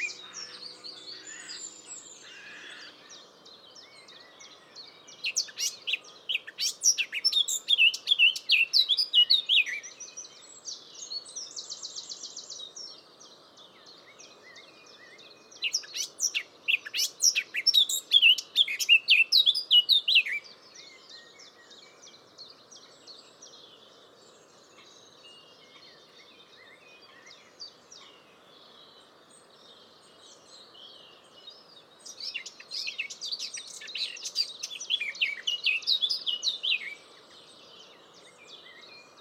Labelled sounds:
Eurasian Blackcap (Sylvia atricapilla)
- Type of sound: song